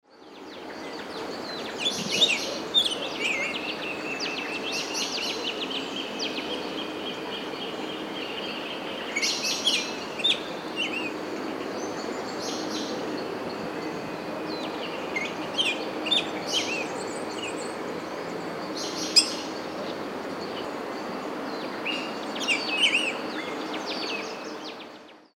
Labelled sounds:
Golden Grosbeak (Pheucticus chrysogaster)
- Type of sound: song
- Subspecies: chrysogaster
- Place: Parque Universitario (PUEAR), Universidad Nacional de Loja, Loja, Ecuador
- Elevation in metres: 2300
- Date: 2014-10-30 08:00